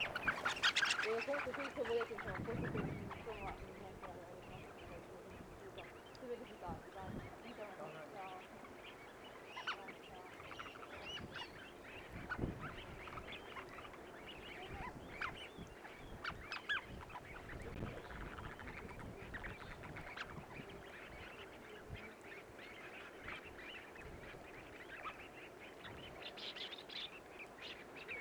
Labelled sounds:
Dunlin (Calidris alpina)